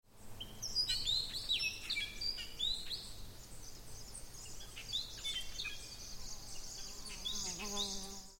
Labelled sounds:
Golden-tufted Mountain Grackle (Macroagelaius imthurni)
- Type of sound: flight call
- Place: La Escalera, Sierra de Lema, Bolívar, Venezuela
- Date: 2008-08-12